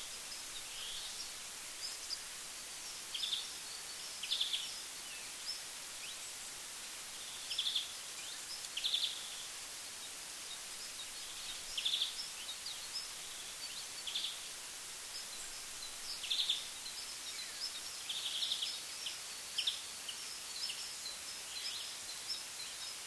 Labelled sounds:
European Greenfinch (Chloris chloris)
- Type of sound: call